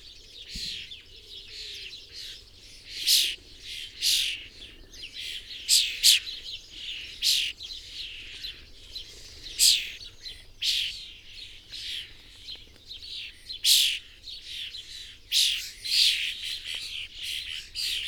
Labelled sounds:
Common Starling (Sturnus vulgaris)
- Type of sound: call